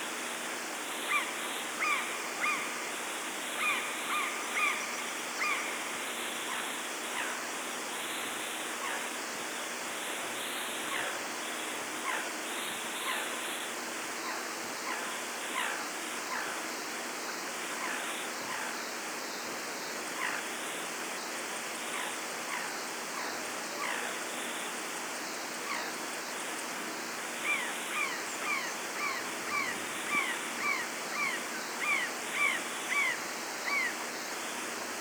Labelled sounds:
Azure Jay (Cyanocorax caeruleus)
- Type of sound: call
- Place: Cambará do Sul, Rio Grande do Sul, Brazil
- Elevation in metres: 1075
- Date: 1997-05-02 17:45